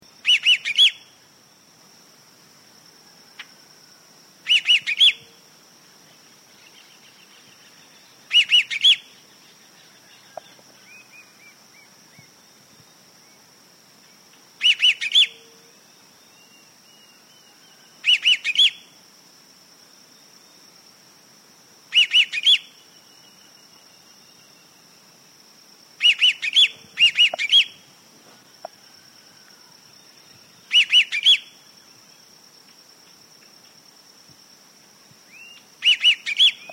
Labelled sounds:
Velvet-fronted Grackle (Lampropsar tanagrinus)
- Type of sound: call
- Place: Near Trinidad, along the road to Santa Cruz, Beni, Bolivia
- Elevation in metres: 125
- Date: 1999-07-01 9:07